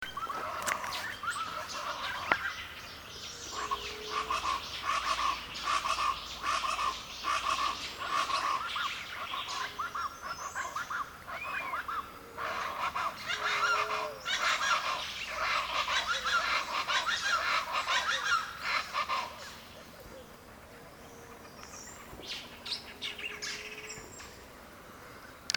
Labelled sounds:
Plain Chachalaca (Ortalis vetula)
- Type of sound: song
- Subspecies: vetula
- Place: El Tizatillo, near Tegucigalpa, Honduras
- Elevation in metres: 1300
- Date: 2016-07-26 08:30